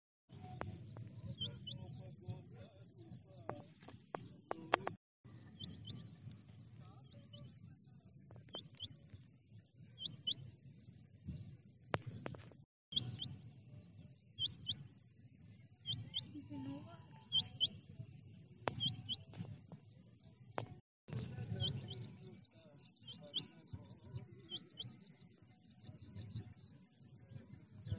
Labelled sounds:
Rain Quail (Coturnix coromandelica)
- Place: Bengaluru, Bangalore Rural, Karnataka, India
- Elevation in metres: 850
- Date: 2020-10-10 07:00